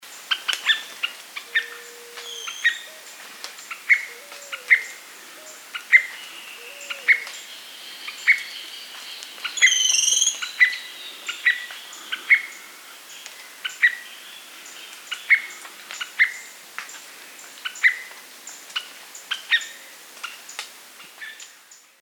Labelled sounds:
Shear-tailed Grey Tyrant (Muscipipra vetula)
- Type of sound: Song
- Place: Intervales State Park. Residential area, Brazil
- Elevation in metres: 830
- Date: 2001-05-13 15:52
- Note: Road to Guapiara. Montane forest edge. Two birds